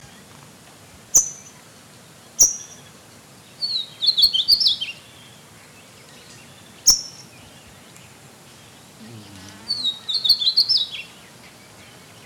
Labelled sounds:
Blue Bunting (Cyanocompsa parellina)
- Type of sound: call, song
- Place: Playa de Oro Road, Colima, Mexico
- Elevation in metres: 0
- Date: 2002-03-28 11:00
- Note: ID certainty 100%. (Archiv. tape 143 side B track 5 seq. C)